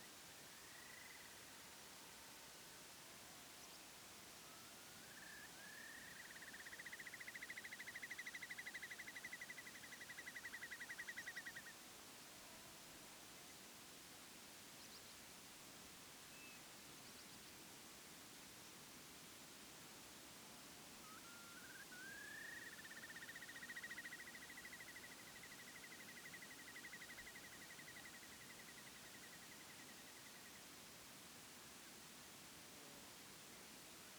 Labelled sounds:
Eurasian Whimbrel (Numenius phaeopus)